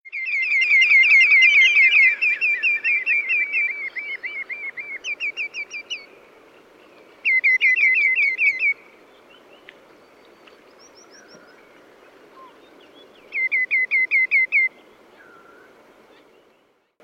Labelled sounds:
Common Greenshank (Tringa nebularia)
- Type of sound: flight call
- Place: Lierne, Trøndelag, Norway
- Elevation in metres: 340
- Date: 2020-05-21 23:20
- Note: Multiple birds flying by